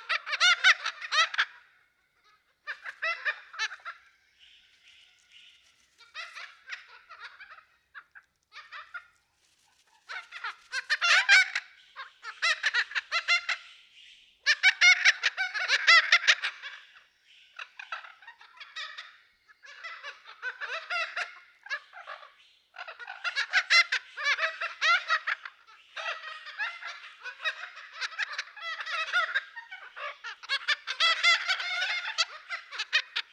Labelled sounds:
Maroon-fronted Parrot (Rhynchopsitta terrisi)
- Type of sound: call